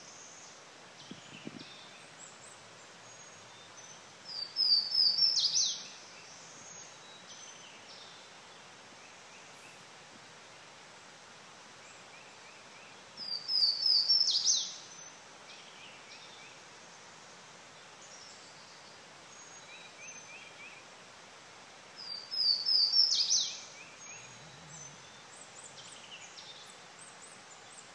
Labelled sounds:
Swainson's Warbler (Limnothlypis swainsonii)
- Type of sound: song